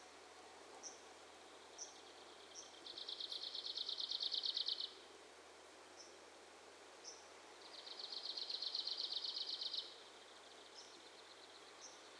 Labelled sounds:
Arctic Warbler (Phylloscopus borealis)
- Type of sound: call, song
- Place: Kabansky District, Buryatia, Russian Federation
- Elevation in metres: 440
- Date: 2019-06-26 05:00